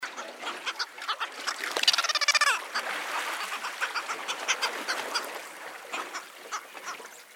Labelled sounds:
Cape Petrel (Daption capense)
- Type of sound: call
- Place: South Bay, approx 7 km S, near Kaikoura, South Island, New Zealand
- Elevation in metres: -30
- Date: 2015-11-21 07:00
- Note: Aggressive vocalizations among several birds as they squabbled over chum being dragged behind boat